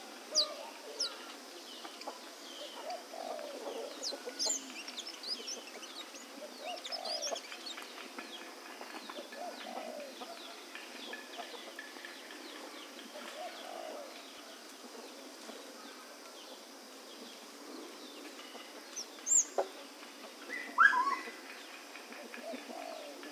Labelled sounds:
Apricot-breasted Sunbird (Cinnyris buettikoferi)